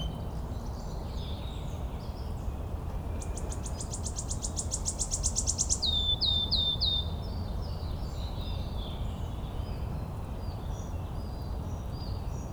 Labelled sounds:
Wood Warbler (Phylloscopus sibilatrix)
- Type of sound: song